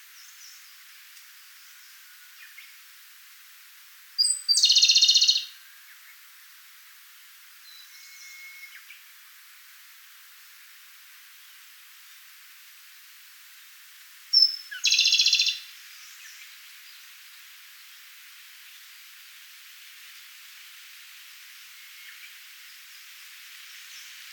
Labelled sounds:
Japanese Robin (Larvivora akahige)
- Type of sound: song